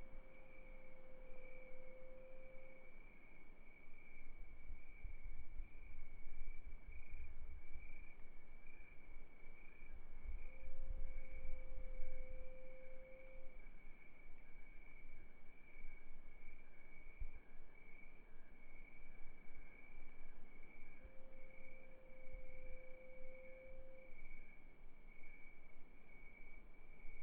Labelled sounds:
Buff-spotted Flufftail (Sarothrura elegans)
- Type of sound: song